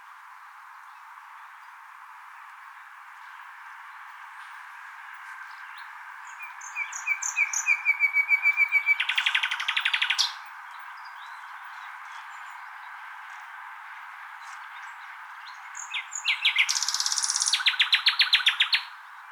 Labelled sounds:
Common Nightingale (Luscinia megarhynchos)
- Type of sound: song